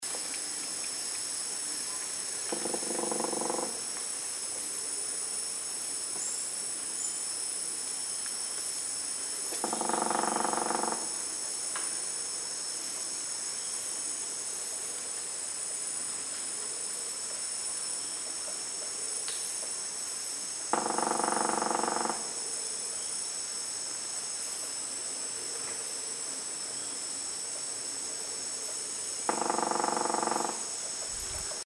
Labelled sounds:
Chestnut Woodpecker (Celeus elegans)
- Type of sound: drumming
- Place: Bosque de los Carpinteros - San Jorge/Morelia, Caquetá, Colombia
- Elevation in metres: 260
- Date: 2021-01-09 04:00
- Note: Fragmento de bosque maduro